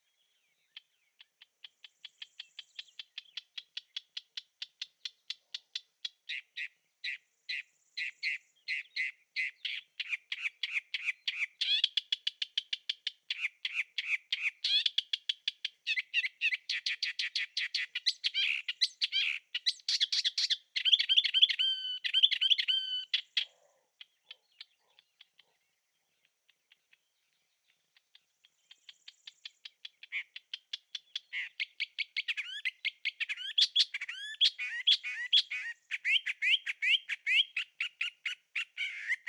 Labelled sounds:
Thick-billed Warbler (Arundinax aedon)
- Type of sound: song